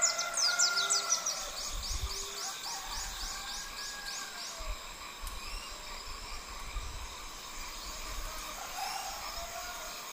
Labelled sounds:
Lowland White-eye (Zosterops meyeni)
- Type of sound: song